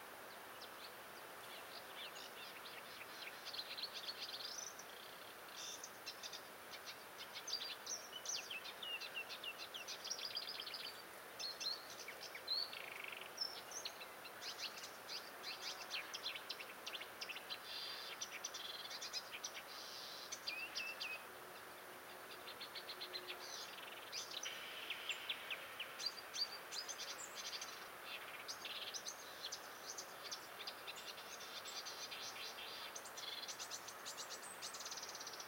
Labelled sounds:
Marsh Warbler (Acrocephalus palustris)
- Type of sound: song
- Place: Limespark (near Bodegraven), Bodegraven-Reeuwijk, Zuid-Holland, Netherlands
- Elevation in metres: 0
- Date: 2020-05-26 8:07